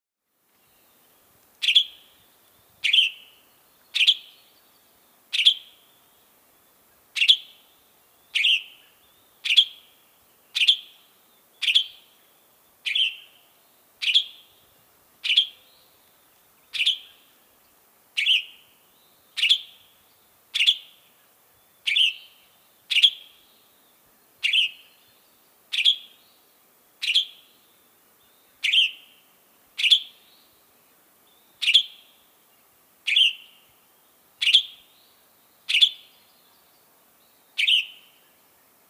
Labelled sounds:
Western Tanager (Piranga ludoviciana)
- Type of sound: call
- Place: Antelope Valley Road, Tahoe National Forest (near Loyalton), Sierra, California, United States
- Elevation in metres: 1600
- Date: 2022-05-25 20:24